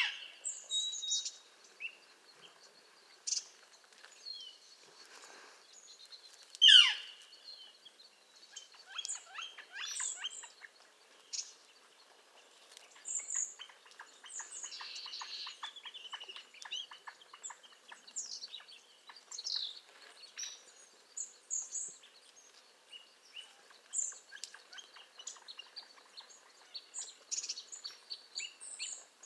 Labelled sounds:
Northern Flicker (Colaptes auratus)
- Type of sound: call